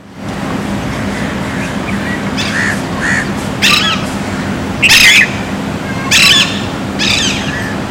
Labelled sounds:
Alexandrine Parakeet (Psittacula eupatria)
- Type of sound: call
- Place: Thane, Thane, Maharashtra, India
- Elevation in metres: 10
- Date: 2014-07-19 06:14
- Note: Bird was seen in flight